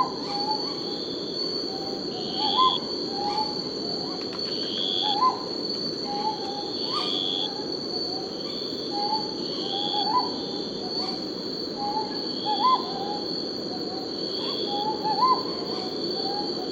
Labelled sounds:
Ryukyu Scops Owl (Otus elegans)